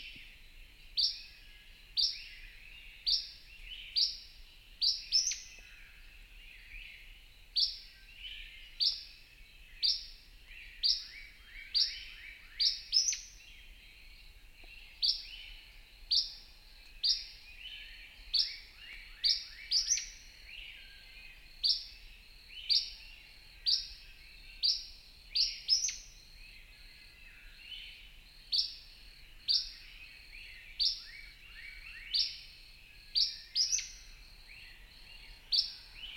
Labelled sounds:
Acadian Flycatcher (Empidonax virescens)
- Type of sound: call, song
- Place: Alabama (near Hatchechubbee), Russell County, Alabama, United States
- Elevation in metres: 160
- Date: 2017-05-15 05:30